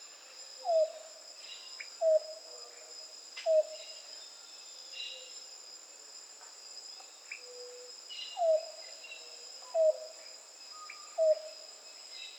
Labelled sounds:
Amazonian Antpitta (Hylopezus berlepschi)
- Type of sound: song